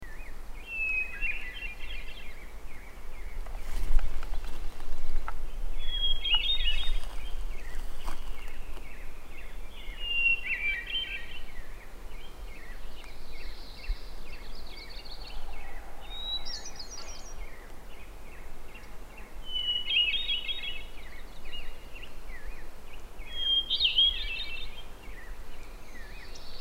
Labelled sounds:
Hermit Thrush (Catharus guttatus)
- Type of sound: song
- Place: Stoner Mesa, San Juan NF, Dolores County, Colorado, United States
- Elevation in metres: 3100
- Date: 2016-06-24 17:30
- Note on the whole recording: Natural song from same bird and recording session as XC369851. Spruce-fir woods near trailhead